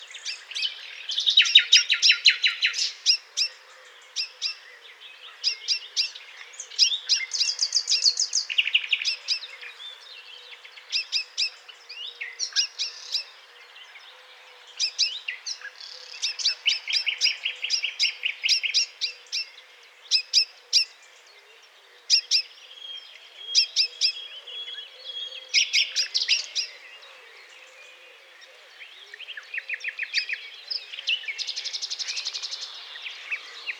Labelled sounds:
Common Chaffinch (Fringilla coelebs)
- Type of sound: alarm call, odd "ping"
- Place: Davron, Yvelines, Île-de-France, France
- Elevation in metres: 110
- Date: 2020-04-25 07:00